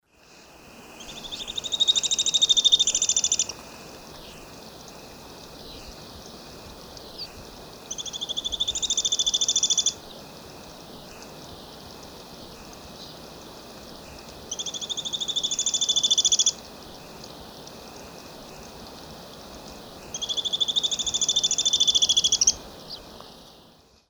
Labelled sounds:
White-chinned Thistletail (Asthenes fuliginosa)
- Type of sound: song
- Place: Napo: N of Papallacta, Ecuador
- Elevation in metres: 3700